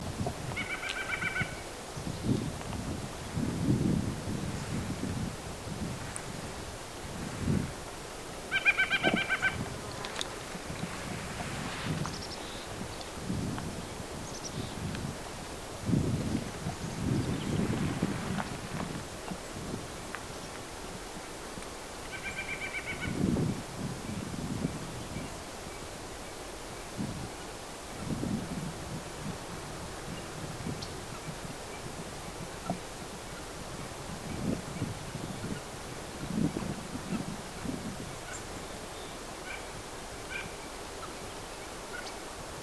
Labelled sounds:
White-breasted Nuthatch (Sitta carolinensis)
- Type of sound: call
- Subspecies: tenuissima
- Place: Mosquito Meadow Road, near Sherman Pass, Tulare County, California, United States
- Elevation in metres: 2700
- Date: 2016-09-17 11:56